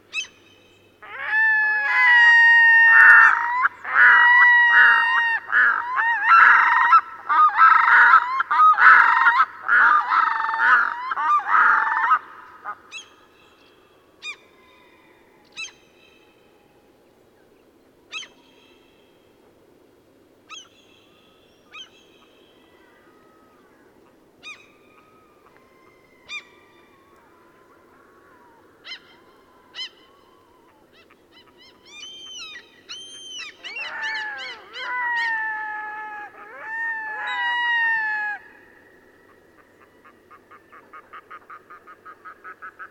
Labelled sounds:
Common Gull (Larus canus)
- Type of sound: call